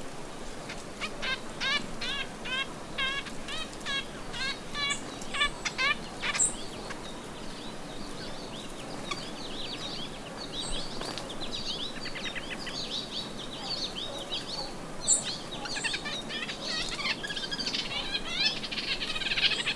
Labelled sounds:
Red-breasted Nuthatch (Sitta canadensis)